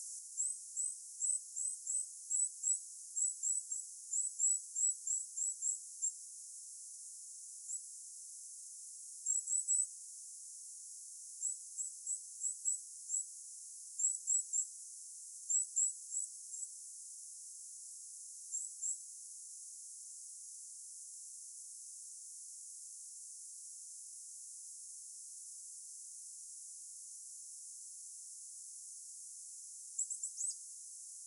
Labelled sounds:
Goldcrest (Regulus regulus)
- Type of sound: call
- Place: Siebentischwald, Augsburg, Bavarian Swabia, Bavaria(katta 1), Germany
- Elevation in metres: 500
- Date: 2016-02-11 17:00